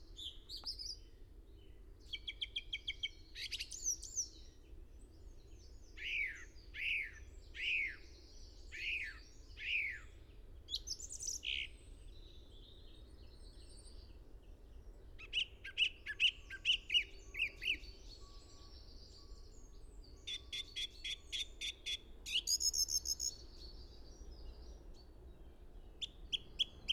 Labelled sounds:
Song Thrush (Turdus philomelos)
- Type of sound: song
- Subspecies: clarkei
- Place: Ryedale District, (near West Lutton), North Yorkshire, England, United Kingdom
- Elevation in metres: 100
- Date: 2019-03-18 06:33